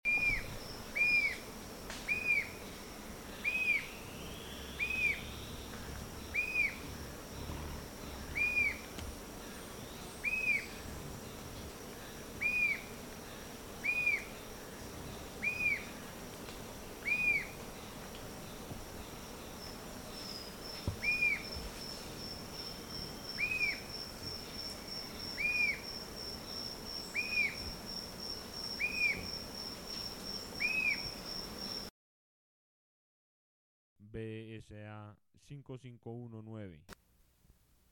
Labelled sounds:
Bronzy Jacamar (Galbula leucogastra)
- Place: PNN Chiribiquete, cunaré- Amú, Colombia
- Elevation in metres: 350
- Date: 2001-01-02